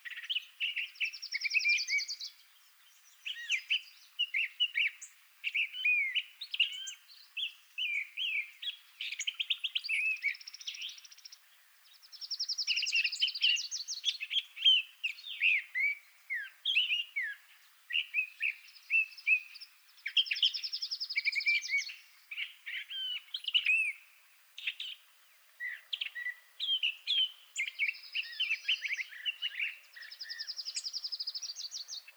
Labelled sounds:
Crissal Thrasher (Toxostoma crissale)
- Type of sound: song